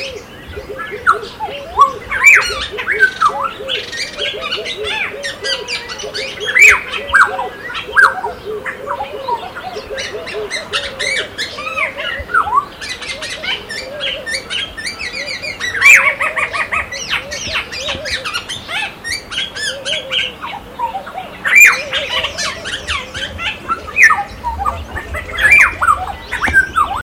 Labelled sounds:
Black-headed Oriole (Oriolus larvatus)
- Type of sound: call